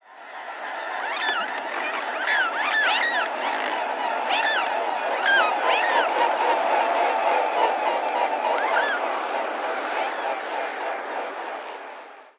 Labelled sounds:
Mute Swan (Cygnus olor)
- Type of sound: flight call
- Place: Tychy, Tychy, Śląskie, Poland
- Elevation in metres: 240
- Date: 2021-02-14 14:00
- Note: Small river , ME 66, ZOOM H5